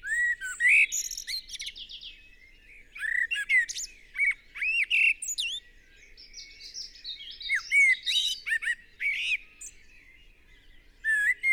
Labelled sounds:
Common Blackbird (Turdus merula)
- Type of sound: song